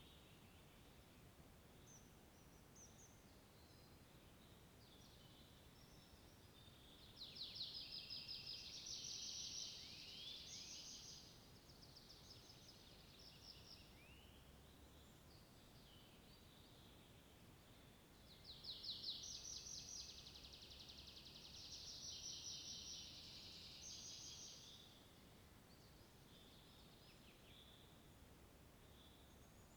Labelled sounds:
Tree Pipit (Anthus trivialis)
- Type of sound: song